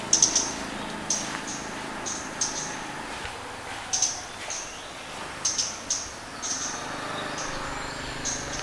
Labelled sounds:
Fire-breasted Flowerpecker (Dicaeum ignipectus)
- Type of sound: call
- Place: Fraser's Hill, Pahang, Malaysia
- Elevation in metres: 1200
- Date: 2013-09-12 10:30